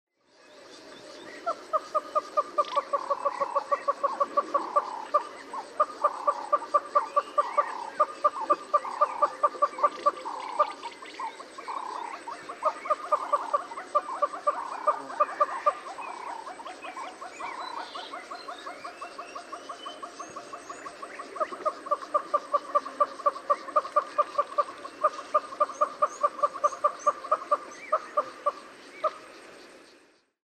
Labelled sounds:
Southern Red-billed Hornbill (Tockus rufirostris)
- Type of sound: song
- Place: Punda Maria area, Kruger National Park, Limpopo, South Africa
- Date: 2013-02-06 16:00